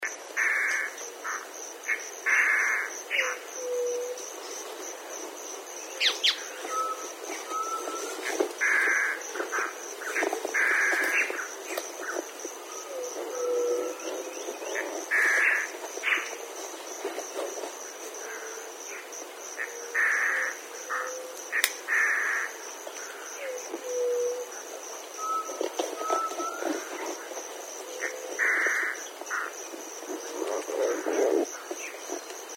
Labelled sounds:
Mato Grosso Antbird (Cercomacra melanaria)
- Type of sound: song
- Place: Pantanal Wildlife Center, MT, Brazil
- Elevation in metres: 120
- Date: 2008-09-08 16:15